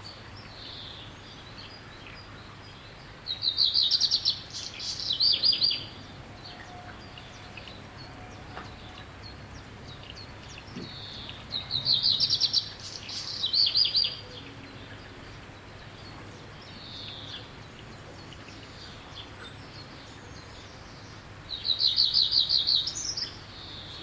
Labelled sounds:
Common Redstart (Phoenicurus phoenicurus)
- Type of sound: song